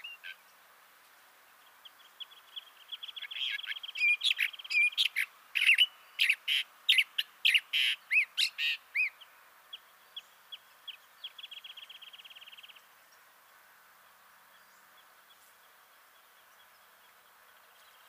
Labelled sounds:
California Thrasher (Toxostoma redivivum)
- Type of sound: song